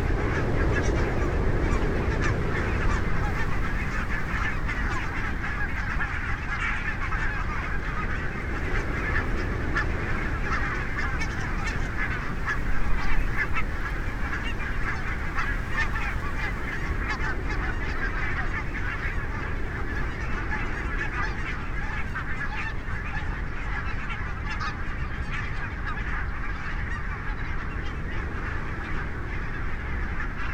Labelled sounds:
Barnacle Goose (Branta leucopsis)